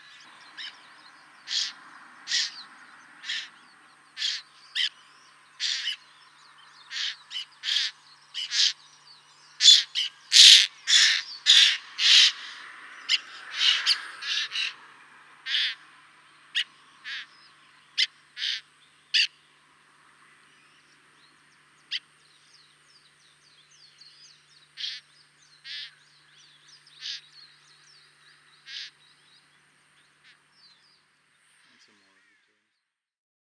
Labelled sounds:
Black-naped Tern (Sterna sumatrana)
- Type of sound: call